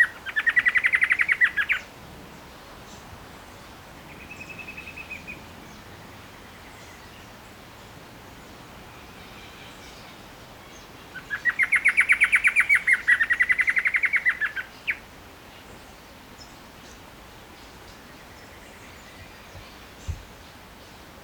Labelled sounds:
Large-billed Antwren (Herpsilochmus longirostris)
- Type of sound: song